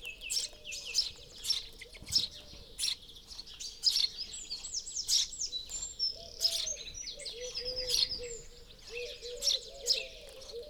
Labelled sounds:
Eurasian Tree Sparrow (Passer montanus)
- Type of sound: call